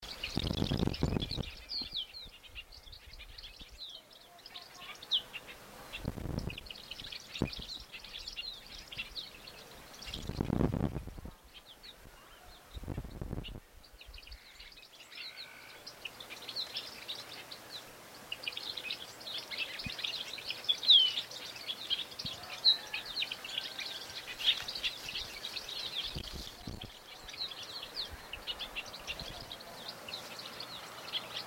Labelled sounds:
Elegant Euphonia (Chlorophonia elegantissima)
- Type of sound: song
- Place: Choluteca, Honduras
- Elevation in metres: 1200
- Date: 2015-11-01 12:30
- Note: desde el cerro Chinchayote